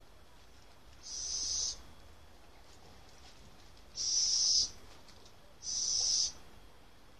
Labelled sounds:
Little Owl (Athene noctua)
- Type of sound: begging call
- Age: juvenile
- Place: Área Metropolitana de Sevilla (near La Puebla del Río), Sevilla, Andalucía, Spain
- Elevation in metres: 10
- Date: 2015-05-28 22:00
- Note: These little owls chicks were in the riverbank bushes and trees of Guadalquivir near Coria del Río. The were calling for food, and from time to time I saw the parents come